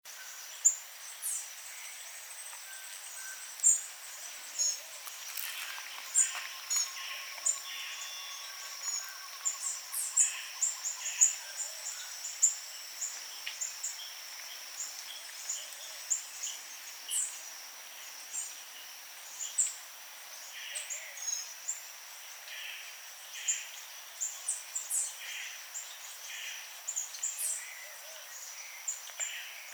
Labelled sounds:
Straw-backed Tanager (Stilpnia argyrofenges)
- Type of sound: call, song
- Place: Miguelito Pipeline Rd., Cochabamba dept., Bolivia
- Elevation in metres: 1800
- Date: 2009-09-21 14:55
- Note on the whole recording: Natural calls and song (at about 46 sec and 1:48) from a pair in canopy